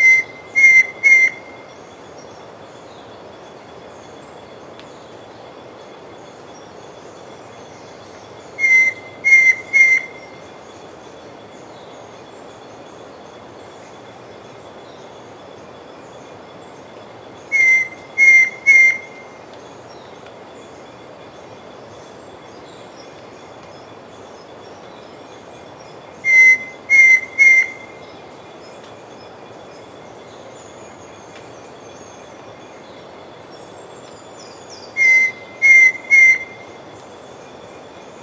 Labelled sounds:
White-bellied Antpitta (Grallaria hypoleuca)